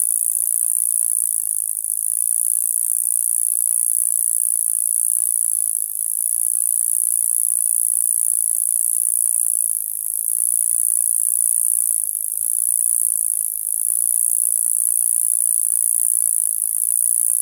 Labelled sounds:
Heath Bushcricket (Gampsocleis glabra)
- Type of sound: calling song